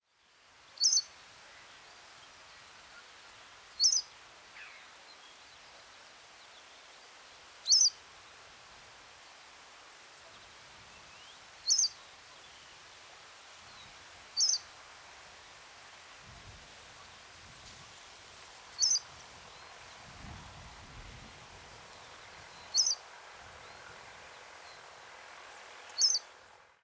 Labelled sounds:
Western Yellow Wagtail (Motacilla flava)
- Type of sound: song
- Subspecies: iberiae
- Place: Bergantiños (near Laxe), A Coruña, Galicia, Spain
- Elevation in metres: 0
- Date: 2017-07-05 09:00